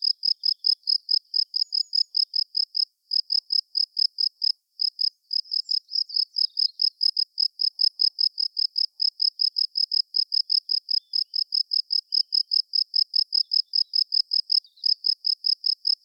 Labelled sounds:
Field Cricket (Gryllus campestris)
- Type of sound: song